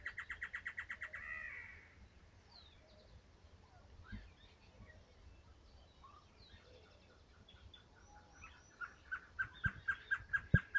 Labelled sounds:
Great Antshrike (Taraba major)
- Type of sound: song